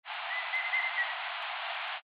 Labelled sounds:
Grey-headed Woodpecker (Picus canus)
- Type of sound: song
- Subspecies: jessoensis
- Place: South Korea Gunsan City, South Korea
- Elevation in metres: 100
- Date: 2008-05-13 17:45